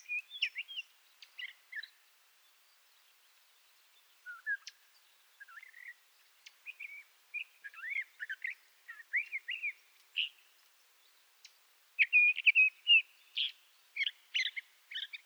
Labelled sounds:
Crissal Thrasher (Toxostoma crissale)
- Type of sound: song